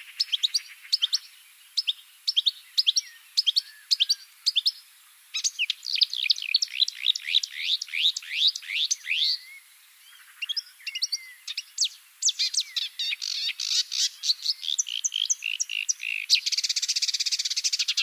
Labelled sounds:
Marsh Warbler (Acrocephalus palustris)
- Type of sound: song